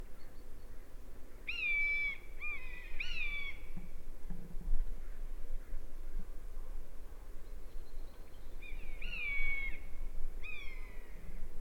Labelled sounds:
Common Buzzard (Buteo buteo)
- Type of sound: call
- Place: Bernissart, Hainaut, Wallonie, Belgium
- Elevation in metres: 20
- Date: 2020-08-02 21:30
- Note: Adult calling the juveniles. +10 dB. Telinga Pro 5 + Mixpre 3